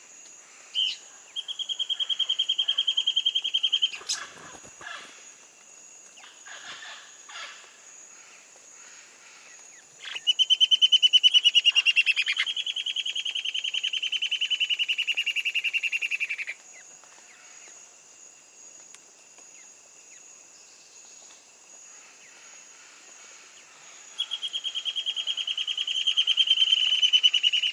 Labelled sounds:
White-browed Antbird (Myrmoborus leucophrys)
- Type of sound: song
- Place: Sena Madureira, Acre, Brazil
- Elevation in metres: 200
- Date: 2017-03-17 07:00
- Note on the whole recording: Recorded in Antimary State Forest, Acre